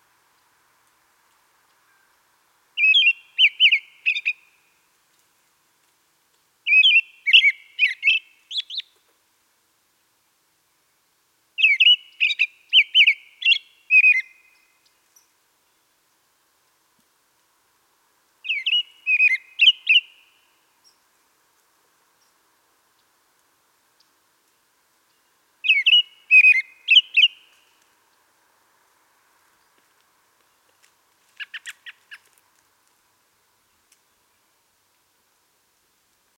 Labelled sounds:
American Robin (Turdus migratorius)